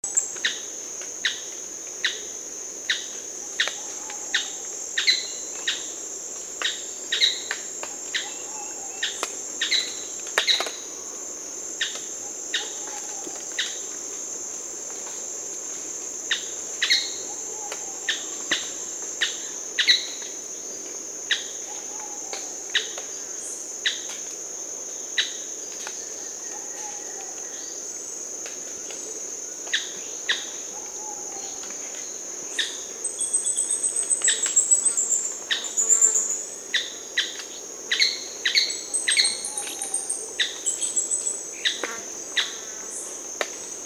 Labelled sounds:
White-bellied Tody-Tyrant (Hemitriccus griseipectus)
- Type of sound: call
- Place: Pousada Thaimaçu. Rio São Benedito, Brazil
- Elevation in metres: 170
- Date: 2003-04-08 06:52
- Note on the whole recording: terra firme forest - after playback of pre-recorded tape